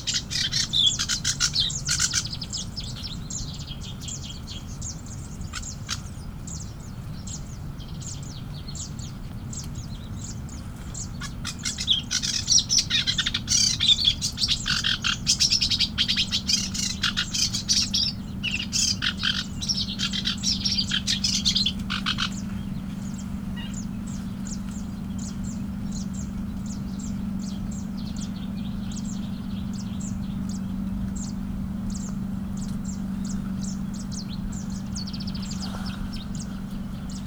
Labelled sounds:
Sedge Warbler (Acrocephalus schoenobaenus)
- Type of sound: song